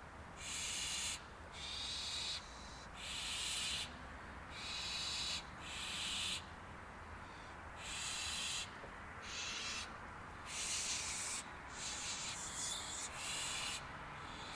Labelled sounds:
Western Barn Owl (Tyto alba)